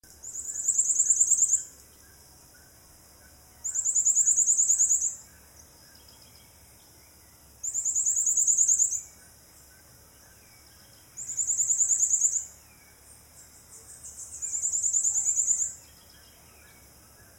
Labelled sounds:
Fawn-breasted Tanager (Pipraeidea melanonota)
- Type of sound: song
- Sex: female, male
- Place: Mairiporã, São Paulo, Brazil
- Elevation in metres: 1000
- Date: 2013-11-13 13:00
- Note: A couple singing next to site where they were building their nest